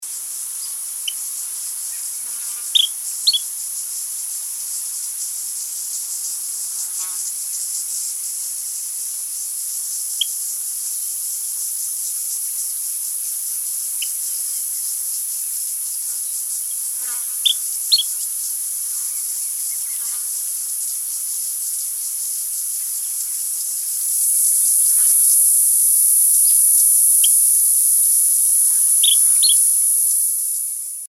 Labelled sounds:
Hangnest Tody-Tyrant (Hemitriccus nidipendulus)
- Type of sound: call, song
- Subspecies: nidipendulus
- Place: Boa Nova, BA - dry forest, Brazil
- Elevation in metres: 740
- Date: 2001-11-07 15:02
- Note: Dry forest edge